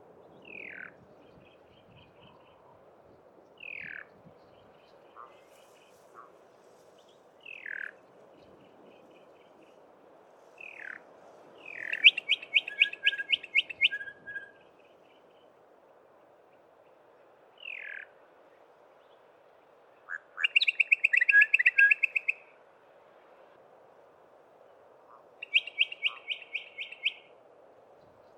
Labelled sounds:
Bokmakierie (Telophorus zeylonus)